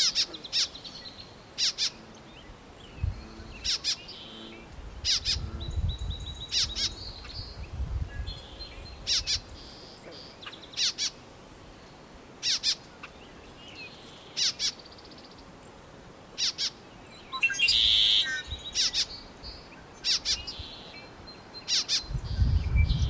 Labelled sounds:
Red-winged Blackbird (Agelaius phoeniceus)